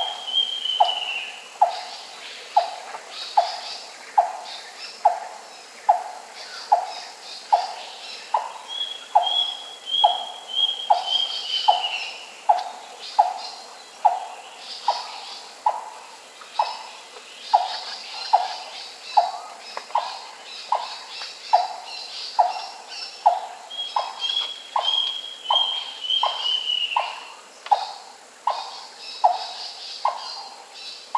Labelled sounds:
Red-throated Barbet (Psilopogon mystacophanos)
- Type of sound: call